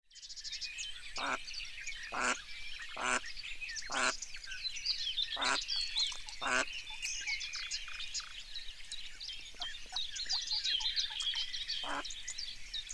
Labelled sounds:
Mallard (Anas platyrhynchos)
- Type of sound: call
- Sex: female
- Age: juvenile
- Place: Lümanda vald, Saaremaa, Estonia
- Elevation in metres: 0
- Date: 2017-06-03 04:06